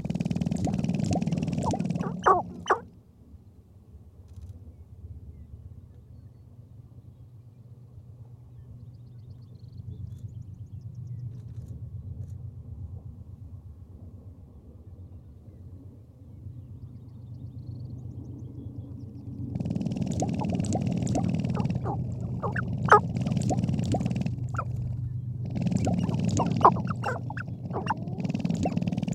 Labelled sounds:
Sharp-tailed Grouse (Tympanuchus phasianellus)
- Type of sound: song